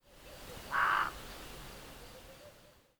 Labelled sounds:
Brown-necked Raven (Corvus ruficollis)
- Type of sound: flight call
- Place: Ksar Ghilane Oasis, Douz, Kébili, Tunisia
- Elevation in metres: 220
- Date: 2016-02-15 15:30